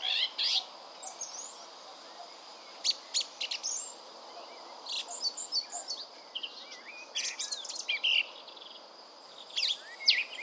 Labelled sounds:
Song Thrush (Turdus philomelos)
- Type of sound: song